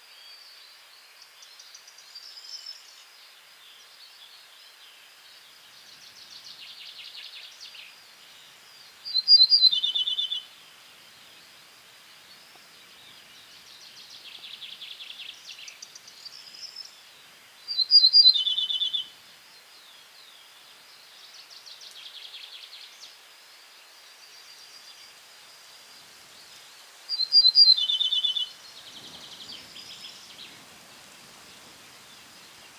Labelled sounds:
Ortolan Bunting (Emberiza hortulana)
- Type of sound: song